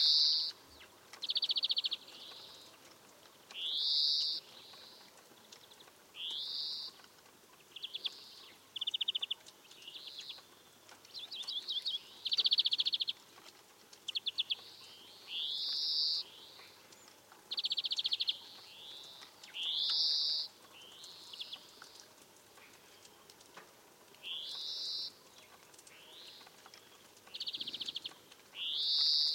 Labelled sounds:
European Greenfinch (Chloris chloris)
- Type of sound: song